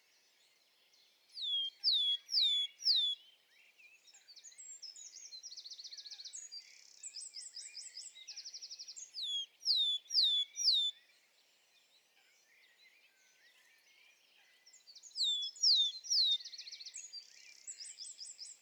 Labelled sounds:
Willow Tit (Poecile montanus)
- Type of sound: song